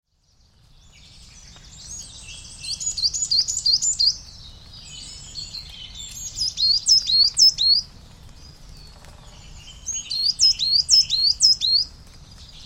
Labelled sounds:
Coal Tit (Periparus ater)
- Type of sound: song
- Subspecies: vieirae
- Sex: male
- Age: adult
- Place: Sisalde, Ames, A Coruña, Galicia, Spain
- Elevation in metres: 30
- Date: 2021-04-10 08:30